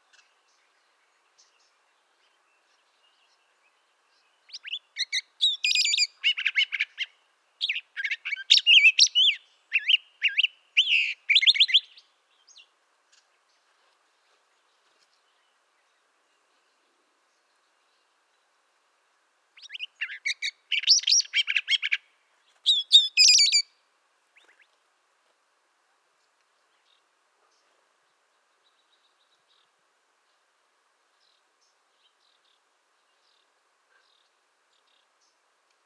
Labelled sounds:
Curve-billed Thrasher (Toxostoma curvirostre)
- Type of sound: song